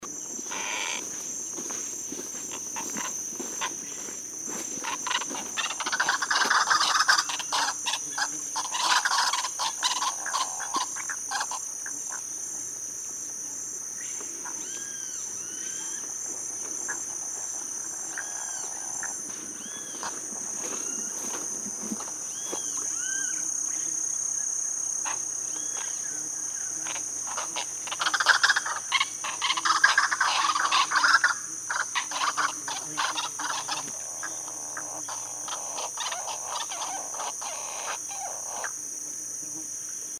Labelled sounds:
Greater Ani (Crotophaga major)
- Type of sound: call, song
- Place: Reserva Natural da Vale do Rio Doce, ES, Brazil
- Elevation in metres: 40
- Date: 2004-03-14 17:10
- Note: marsh with scattered trees